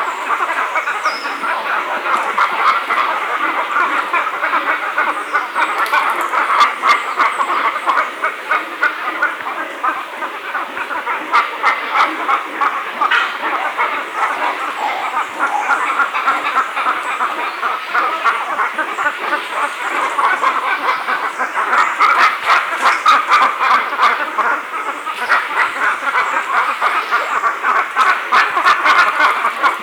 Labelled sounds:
Boat-billed Heron (Cochlearius cochlearius)
- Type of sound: call